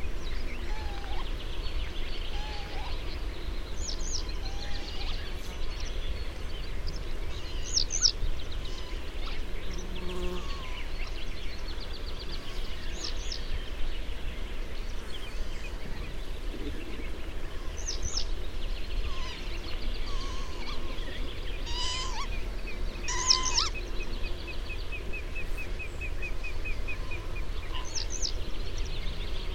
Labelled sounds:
Western Yellow Wagtail (Motacilla flava)
- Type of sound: song